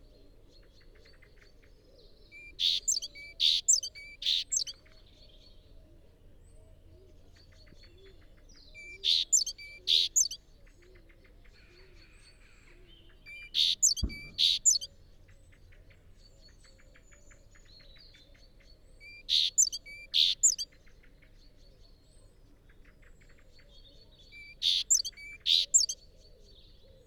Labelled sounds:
Great Tit (Parus major)
- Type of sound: call